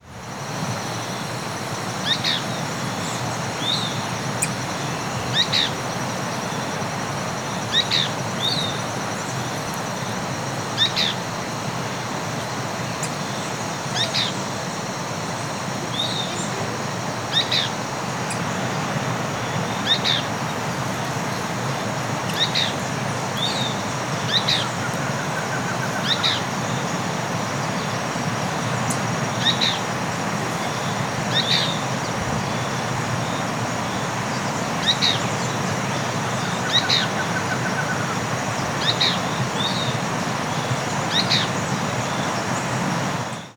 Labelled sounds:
Pale-breasted Spinetail (Synallaxis albescens)
- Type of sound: song
- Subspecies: insignis
- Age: adult
- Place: Laguna verde, vereda El Hatillo, El Peñón, Cundinamarca, Colombia
- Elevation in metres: 1500
- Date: 2021-05-08 11:00